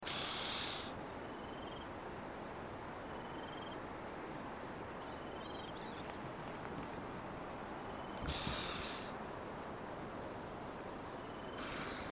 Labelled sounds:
Regent Bowerbird (Sericulus chrysocephalus)
- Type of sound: call
- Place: Seal Rocks, Great Lakes Council, New South Wales, Australia
- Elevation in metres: 30
- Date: 2017-01-04 08:00
- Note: A brown plumaged bird (possibly young male) calling from thick scrub